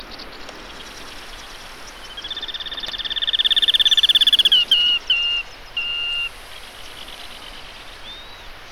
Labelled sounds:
Ocellated Crake (Micropygia schomburgkii)
- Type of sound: song
- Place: Cerro de Paja, Carabobo, Venezuela
- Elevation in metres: 1200
- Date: 2002-08-06 11:00
- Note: ID certainty 100%. (Archiv. tape 159 side B track 12 seq. B)